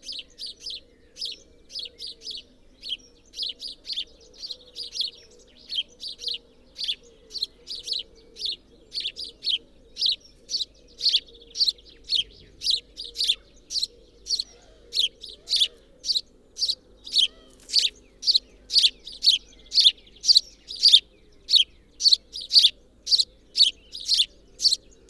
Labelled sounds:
House Sparrow (Passer domesticus)
- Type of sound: call